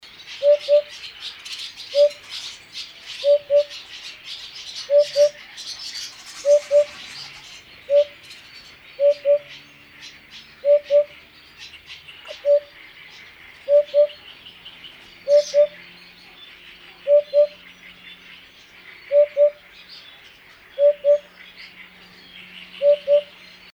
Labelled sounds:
Eurasian Hoopoe (Upupa epops)
- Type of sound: song
- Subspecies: epops
- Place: Yekpyndy, Kazakhstan
- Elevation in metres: 352
- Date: 2011-05-26 05:21